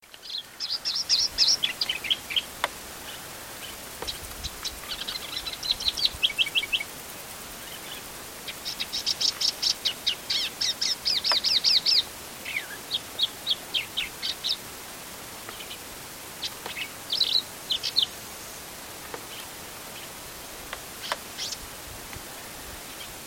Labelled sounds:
Yellow-bellied Eremomela (Eremomela icteropygialis)
- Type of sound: call
- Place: Graaff-Reinet, Western District, Eastern Cape, South Africa
- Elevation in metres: 1200
- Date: 2017-10-24 09:30